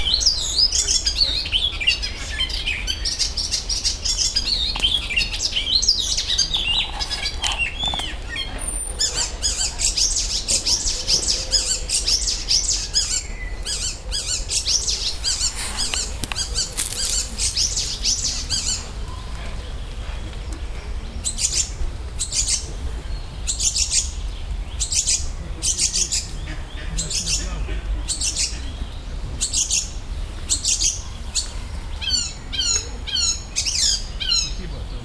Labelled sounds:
Icterine Warbler (Hippolais icterina)
- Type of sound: song
- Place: Palangos miesto savivaldybė (near Palanga), Palangos miesto savivaldybė, Klaipėda County, Lithuania
- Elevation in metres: 10
- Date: 2014-06-06 12:51
- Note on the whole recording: In medium level to canopy, woodland, some conifers mixed with many other tress such as birch, oak, ash?, etc. After playback